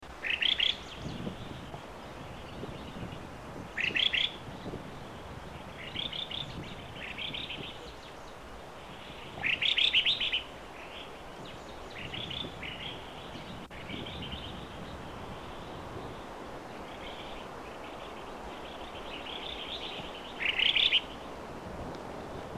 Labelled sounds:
Crested Finchbill (Spizixos canifrons)
- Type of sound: song
- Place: Mawphlang, Shillong, Meghalaya, India
- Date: 1998-01-02